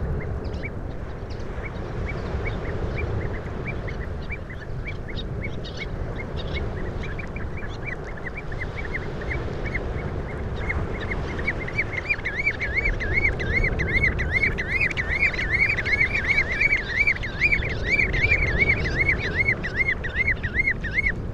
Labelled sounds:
Common Ringed Plover (Charadrius hiaticula)